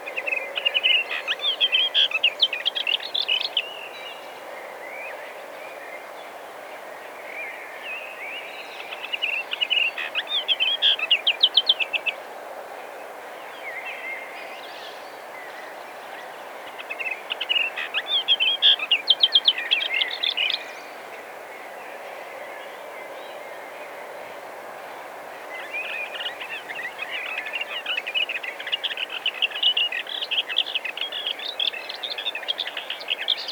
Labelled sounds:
Booted Warbler (Iduna caligata)
- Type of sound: song